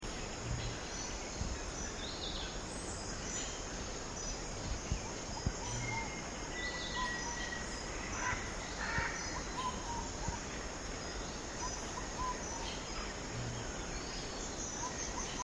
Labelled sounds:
Great Curassow (Crax rubra)
- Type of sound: call
- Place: Cana, Darien Province, Panama
- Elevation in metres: 500
- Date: 2010-02-15 8:00
- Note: Soft booming, the bird was seen moments later